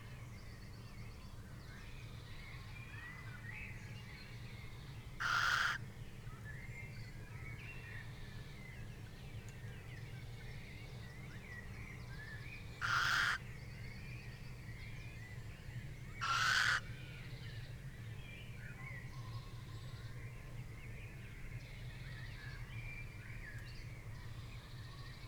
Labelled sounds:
Little Owl (Athene noctua)
- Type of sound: call